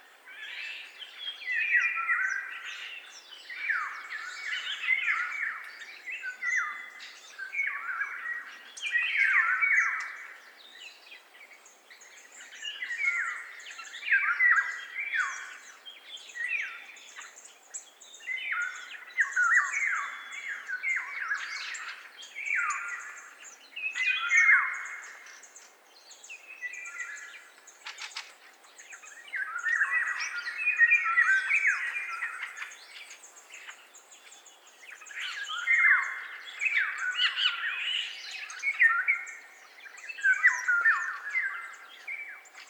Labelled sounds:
Eurasian Golden Oriole (Oriolus oriolus)